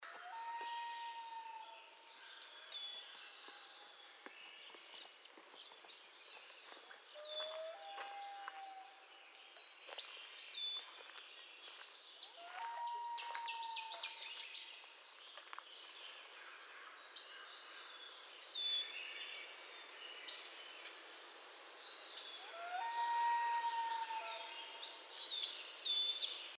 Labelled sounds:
Common Loon (Gavia immer)
- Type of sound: call
- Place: Tyhee Lake Provincial Park, near Telkwa, British Columbia, Canada
- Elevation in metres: 500
- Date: 2014-06-22 05:45